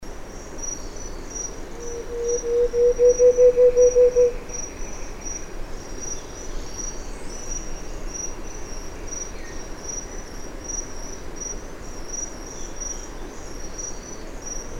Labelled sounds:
Variegated Antpitta (Grallaria varia)
- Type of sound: song
- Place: Intervales State Park. Carmo road, Brazil
- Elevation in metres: 900
- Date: 2003-02-13 05:58